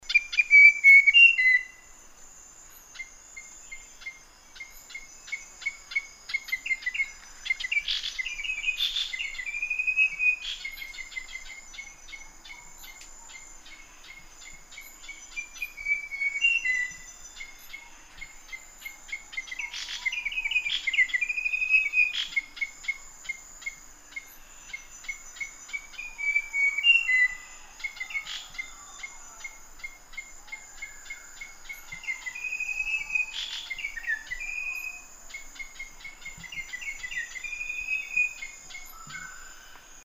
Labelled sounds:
Northern Fantail (Rhipidura rufiventris)
- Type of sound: song
- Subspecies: gularis
- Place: Indonesia Batanta Island, Papua Barat, Indonesia
- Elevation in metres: 150
- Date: 2009-07-23 06:50